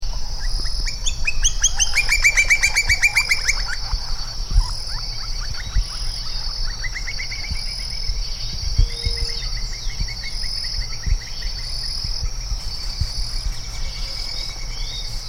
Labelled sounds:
Campo Flicker (Colaptes campestris)
- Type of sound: call
- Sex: female, male
- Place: Santo Antônio do Pinhal, São Paulo, Brazil
- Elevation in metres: 1000
- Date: 2009-12-26 08:00